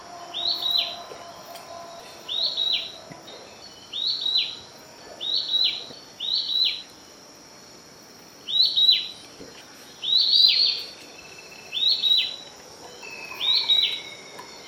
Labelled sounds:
Dot-backed Antbird (Hylophylax punctulatus)
- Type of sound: song
- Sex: male
- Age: adult
- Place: Sinop, MT 423 Rio de Maria, Mato Grosso, Brazil
- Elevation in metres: 360
- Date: 2022-09-21 8:06
- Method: in the hand